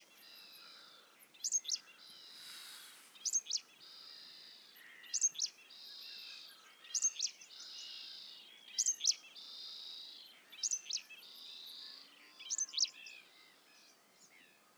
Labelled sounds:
Hellmayr's Pipit (Anthus hellmayri)
- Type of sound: song
- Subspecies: brasilianus
- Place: Trilha do Talha-Mar, PARNA Lagoa do Peixe, Tavares, Rio Grande do Sul, Brazil
- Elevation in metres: 0
- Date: 2023-08-01